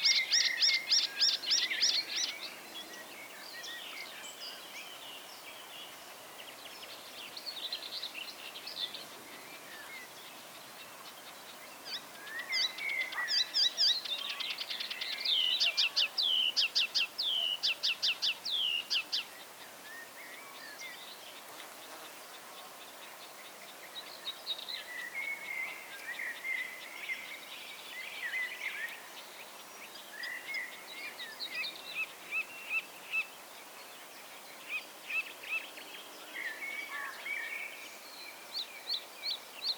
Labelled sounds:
Icterine Warbler (Hippolais icterina)
- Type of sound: song